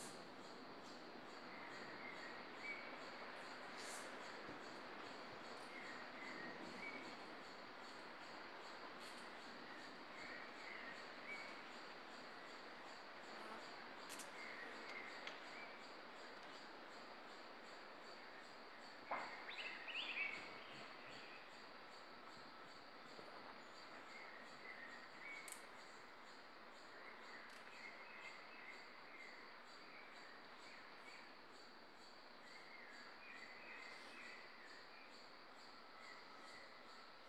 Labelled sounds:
Araripe Manakin (Antilophia bokermanni)
- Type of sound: song